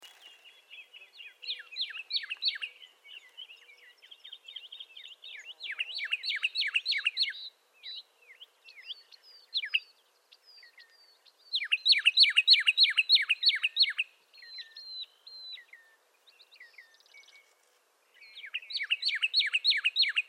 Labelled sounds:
Pyrrhuloxia (Cardinalis sinuatus)
- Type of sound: song
- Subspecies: sinuatus
- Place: Round Valley, Chiricahua Mountains, Cochise Co., Arizona, United States
- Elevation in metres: 1300
- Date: 2020-05-01 06:50